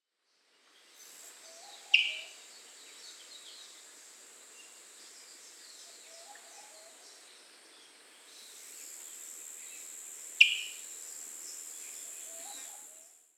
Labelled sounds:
Cryptic Honeyeater (Microptilotis imitatrix)
- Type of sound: call
- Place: Julatten, Mareeba Shire, Queensland, Australia
- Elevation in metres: 440
- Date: 2017-01-19 17:00